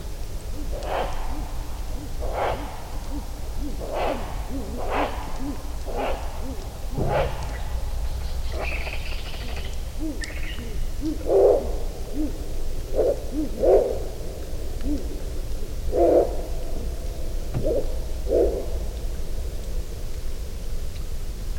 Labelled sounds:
Ural Owl (Strix uralensis)
- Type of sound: song